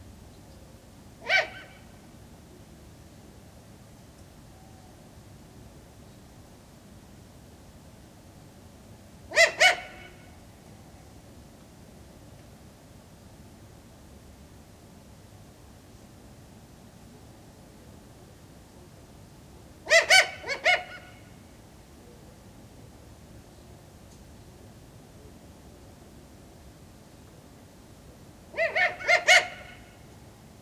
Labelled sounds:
Eurasian Eagle-Owl (Bubo bubo)